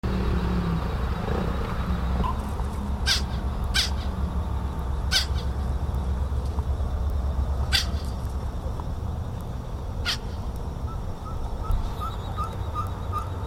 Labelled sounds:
Southern Lapwing (Vanellus chilensis)
- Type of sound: song
- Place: Leopoldo de Bulhões, Goiás., Brazil
- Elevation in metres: 980
- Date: 2009-06-15 10:45
- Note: Filhotes correndo por trilhas de campo de soja